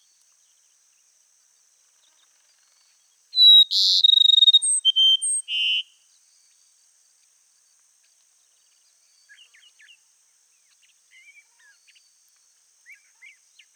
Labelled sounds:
Cassin's Sparrow (Peucaea cassinii)
- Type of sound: song